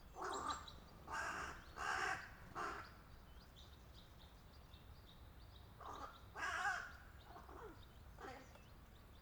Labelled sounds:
Carrion Crow (Corvus corone)
- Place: Cuenca del Medio Jarama (near Cercedilla), Madrid, Comunidad de Madrid, Spain
- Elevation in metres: 1800
- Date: 2021-08-30 09:30
- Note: Hello, What type of crow call is this? In case it's a crow, which I am not 100% sure. Thanks!